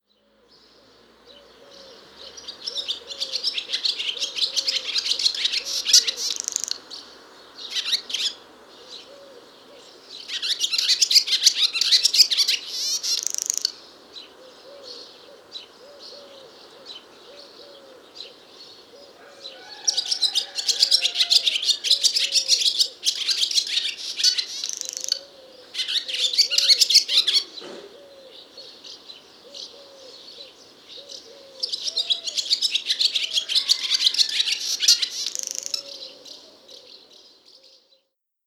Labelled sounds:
Barn Swallow (Hirundo rustica)
- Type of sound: song
- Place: Mambrotta, San Martino Buon Albergo, Verona, Veneto, Italy
- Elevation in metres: 30
- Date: 2012-06-10 05:30